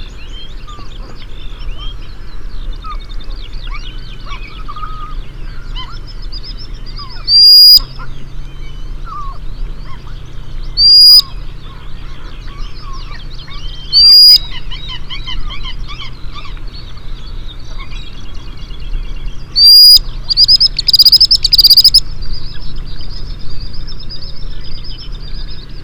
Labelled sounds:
Common Sandpiper (Actitis hypoleucos)